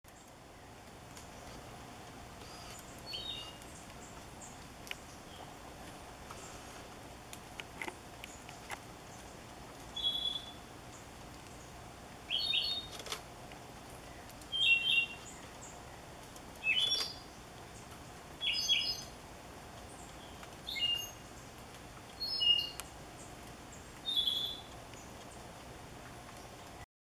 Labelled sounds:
Andean Solitaire (Myadestes ralloides)
- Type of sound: song
- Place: DMI Arrayanal (Sector la Linda) Mistrato, Risaralda, Colombia
- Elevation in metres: 2100
- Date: 2013-08-18 09:00